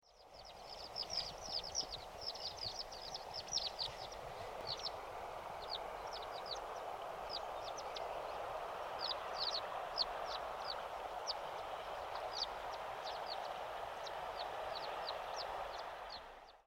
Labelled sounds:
Citrine Wagtail (Motacilla citreola)
- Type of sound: call
- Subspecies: citreola
- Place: Mankhan, Khovd, Mongolia
- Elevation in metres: 1300
- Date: 2022-09-05 08:30
- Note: A passing flock